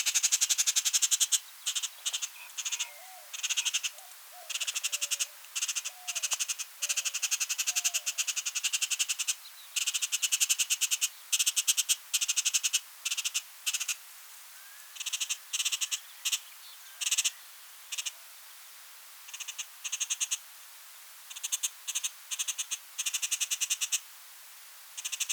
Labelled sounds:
Streak-backed Oriole (Icterus pustulatus)
- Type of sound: call
- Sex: male
- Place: Minas Mordor, Sinaloa, Mexico
- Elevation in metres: 50
- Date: 2020-03-14 08:30